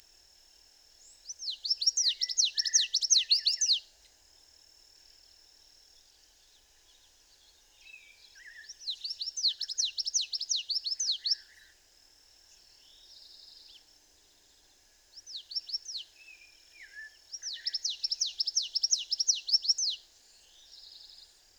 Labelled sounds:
Hooded Yellowthroat (Geothlypis nelsoni)
- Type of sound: song
- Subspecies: karlenae
- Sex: male
- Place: Botanical Garden UNAM, Mexico
- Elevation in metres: 2300
- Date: 2018-06-06 08:30
- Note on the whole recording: wildtronics Mono Amplified Tascam DR 05 Audacity aufilter